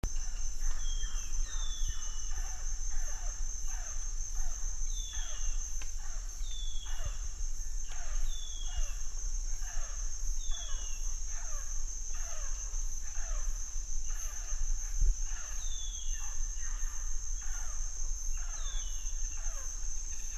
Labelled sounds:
White-browed Hawk (Leucopternis kuhli)
- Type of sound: song
- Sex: male
- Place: Porto Velho, Rondônia, Brazil
- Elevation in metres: 100
- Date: 2011-02-18 08:00